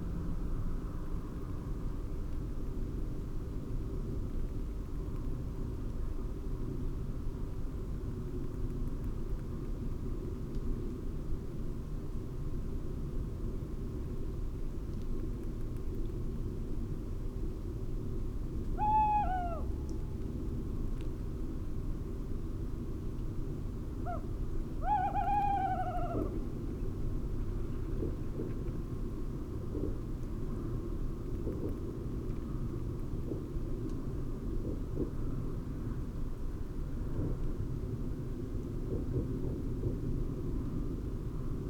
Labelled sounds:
Tawny Owl (Strix aluco)
- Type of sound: call